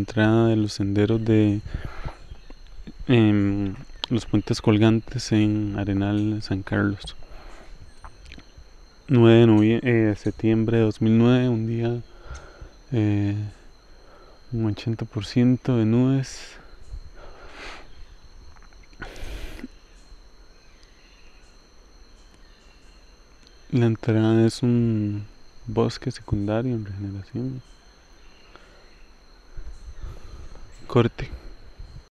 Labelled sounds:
Tinnmaurfugl (Cercomacra tyrannina)
- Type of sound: song